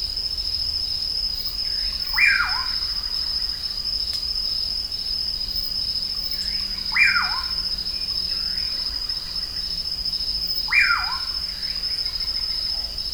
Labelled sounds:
Pauraque (Nyctidromus albicollis)
- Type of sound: song